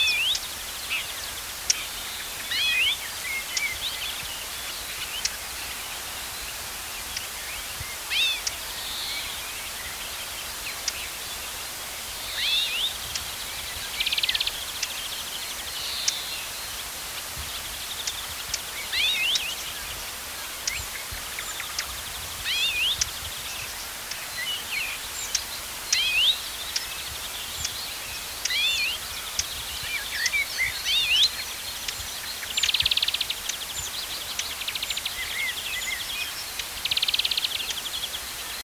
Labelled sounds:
European Greenfinch (Chloris chloris)
- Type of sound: call